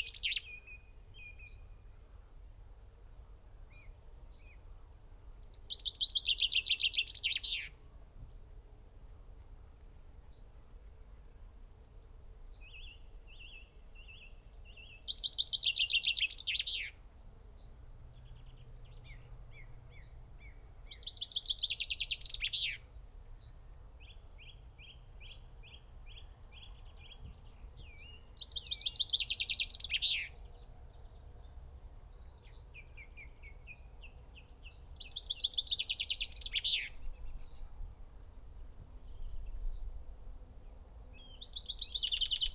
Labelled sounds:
Common Chaffinch (Fringilla coelebs)
- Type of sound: song